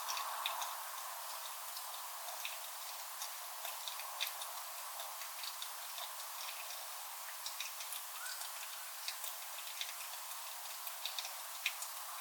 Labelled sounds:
Black-crowned Night Heron (Nycticorax nycticorax)
- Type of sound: nocturnal flight call